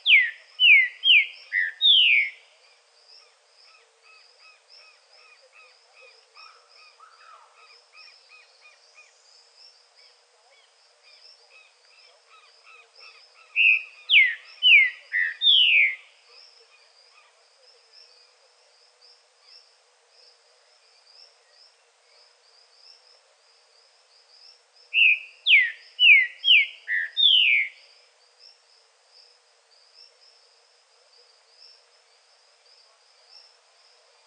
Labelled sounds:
Green-winged Saltator (Saltator similis)
- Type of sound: song